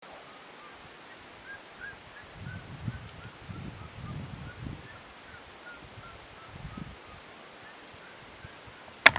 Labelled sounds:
Red-legged Seriema (Cariama cristata)
- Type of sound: metros song
- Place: Porto Estrela, Mato Grosso Aproximadamente, Brazil
- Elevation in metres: 840
- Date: 2017-06-20 17:00